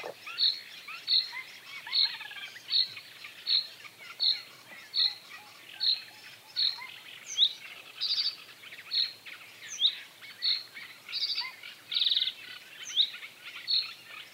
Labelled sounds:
Little Crake (Zapornia parva)
- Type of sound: female song